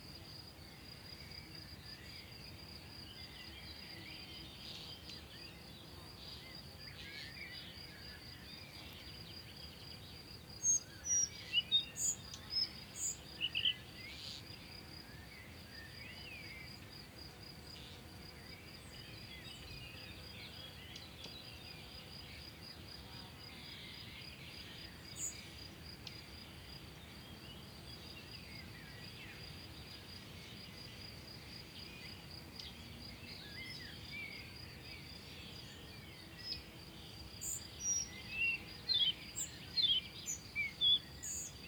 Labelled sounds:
Collared Flycatcher (Ficedula albicollis)